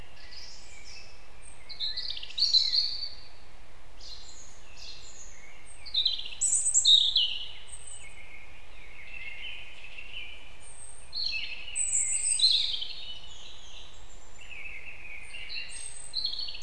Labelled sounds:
European Robin (Erithacus rubecula)
- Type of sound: song
- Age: adult
- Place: Gmina Lutowiska, Powiat bieszczadzki, Podkarpackie, Poland
- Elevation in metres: 800
- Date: 2020-05-16 22:00
- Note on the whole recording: Automatic record, mixed forest